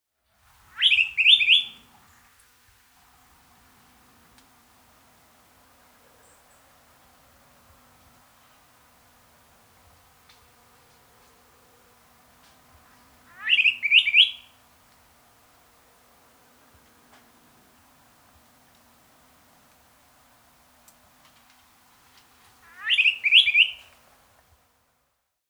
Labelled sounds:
Helmeted Manakin (Antilophia galeata)
- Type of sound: song
- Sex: male
- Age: adult
- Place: Lençois, BA, Brazil
- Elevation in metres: 550
- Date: 2019-10-15 14:30